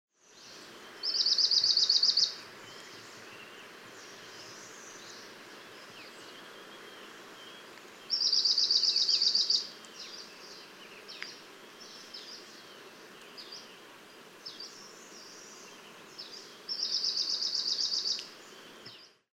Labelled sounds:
Bar-tailed Treecreeper (Certhia himalayana)
- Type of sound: song
- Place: NW of Pangot, Uttarakhand, India
- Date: 2019-04-12 08:30